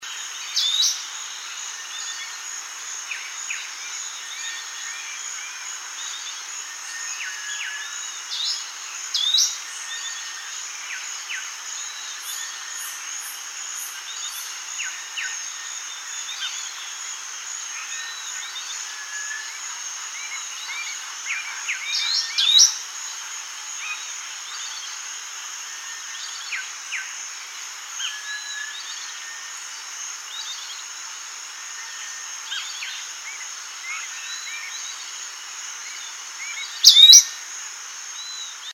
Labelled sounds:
Forest Elaenia (Myiopagis gaimardii)
- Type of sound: call
- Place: Parque Nacional da Amazônia, Brazil
- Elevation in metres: 90
- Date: 2000-09-04 05:47
- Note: Beside Rodovia Transamazônica, 3 km e of Uruá - terra firme forest edge